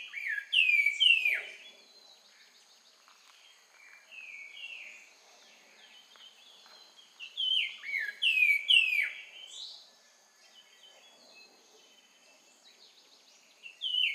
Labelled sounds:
Nava's Wren (Hylorchilus navai)